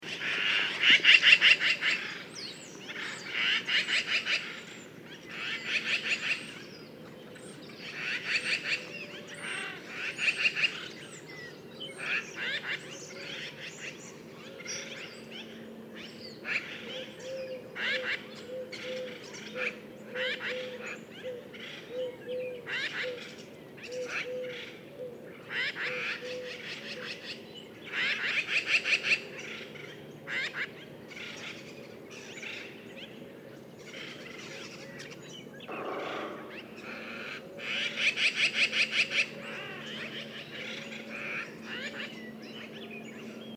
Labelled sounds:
Yellow-billed Magpie (Pica nuttalli)
- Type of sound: call
- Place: Sand Creek Road, Colusa County, California, United States
- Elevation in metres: 140
- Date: 2023-02-10 07:55